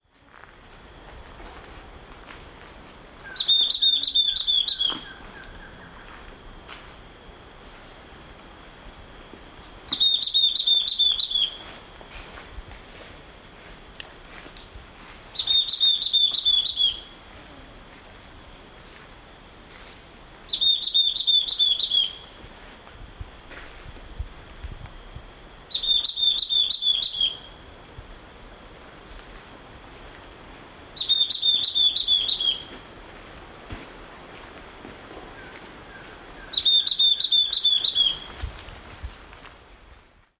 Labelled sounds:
Ferruginous-backed Antbird (Myrmoderus ferrugineus)
- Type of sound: song
- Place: Rio Grande forest reserve, Bolívar, Venezuela
- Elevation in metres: 160
- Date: 2015-02-22 00:00